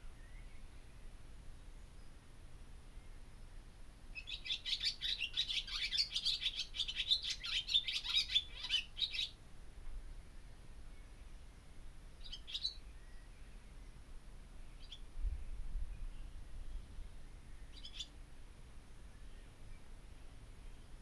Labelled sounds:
Barn Swallow (Hirundo rustica)